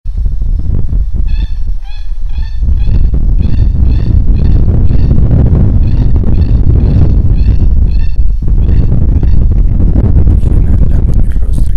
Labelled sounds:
Plate-billed Mountain Toucan (Andigena laminirostris)
- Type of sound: song
- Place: Nariño, Mallama, Reserva Natural La Planada, Al sur de Ricaurte, Colombia
- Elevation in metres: 2900
- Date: 2008-05-10 09:00